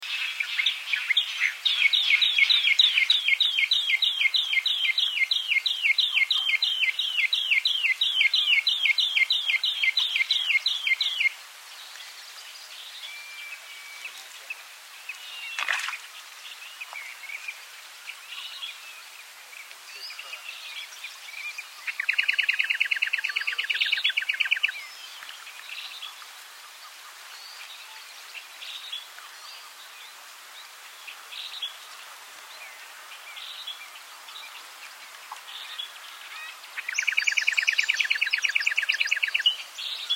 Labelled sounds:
Madagascar Swamp Warbler (Acrocephalus newtoni)
- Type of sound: Song
- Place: Ampijoroa Station, Ankarafonsika NP, Mahajanga Prov., Madagascar
- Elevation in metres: 100
- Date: 2011-11-01 10:28